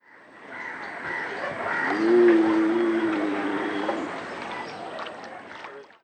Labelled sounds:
Great-billed Heron (Ardea sumatrana)
- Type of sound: call
- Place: Sungei Buloh Wetland Reserve, Singapore
- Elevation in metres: 10
- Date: 2020-08-08 10:00